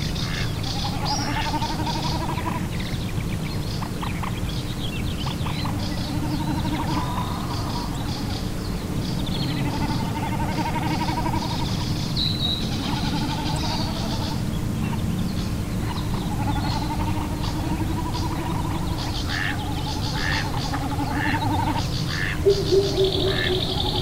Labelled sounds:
Jack Snipe (Lymnocryptes minimus)
- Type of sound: song